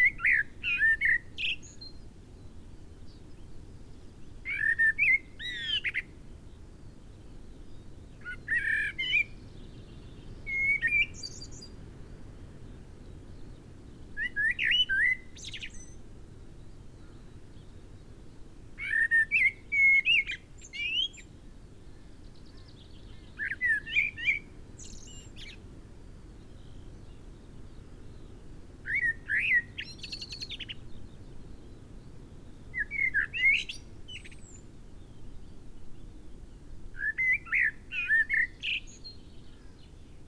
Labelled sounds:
Common Blackbird (Turdus merula)
- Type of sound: song